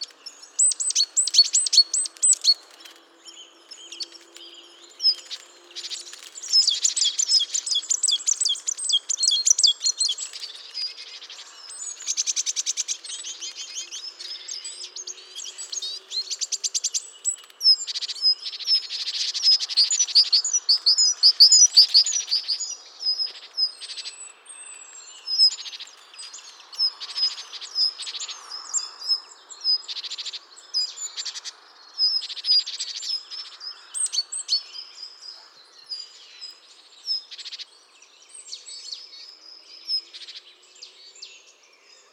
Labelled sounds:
Great Tit (Parus major)